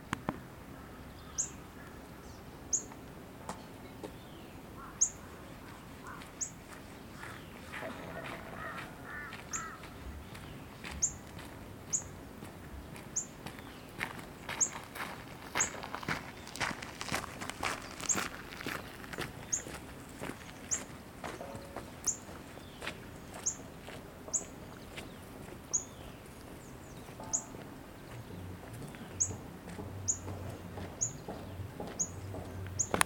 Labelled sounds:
Ashy-throated Warbler (Phylloscopus maculipennis)
- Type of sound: call
- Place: Sarahan, Shimla, Himachal Pradesh, India
- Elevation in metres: 2300
- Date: 2016-11-06 10:50